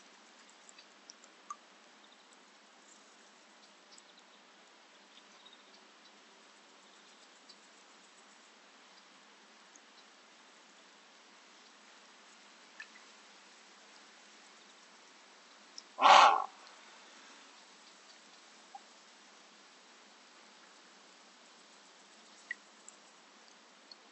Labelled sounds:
Grey Heron (Ardea cinerea)
- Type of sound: call